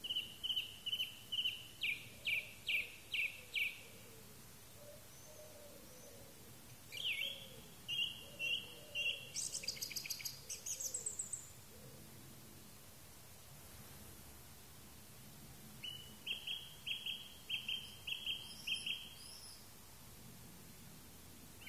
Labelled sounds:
Song Thrush (Turdus philomelos)
- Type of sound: song